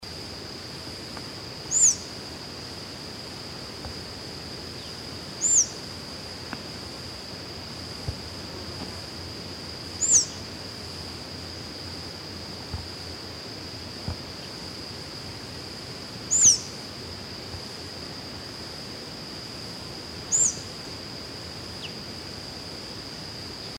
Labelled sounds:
Sayaca Tanager (Thraupis sayaca)
- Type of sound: call
- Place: Jujuy: PN Calilegua, Argentina
- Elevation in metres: 1450
- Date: 2000-02-02 14:20
- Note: Tape ref. A 167-176